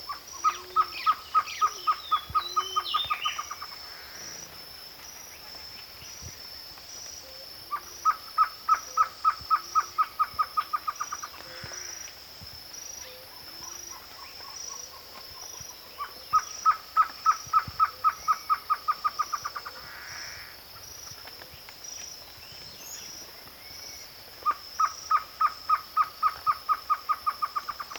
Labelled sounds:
Great Antshrike (Taraba major)